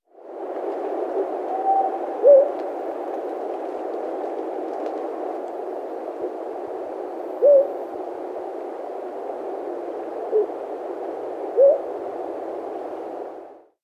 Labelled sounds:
Rufous-banded Owl (Strix albitarsis)
- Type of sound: call
- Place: Abra Patricia road, San Martín, Peru
- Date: 2007-12-30 05:45
- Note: ID certainty 100%. (Archiv. tape 523 side A track 168 seq. A)